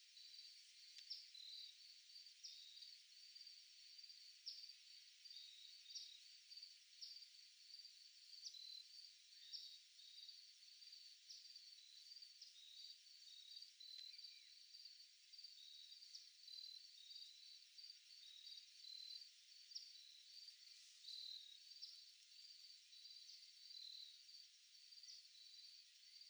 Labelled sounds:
Eastern Phoebe (Sayornis phoebe)
- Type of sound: call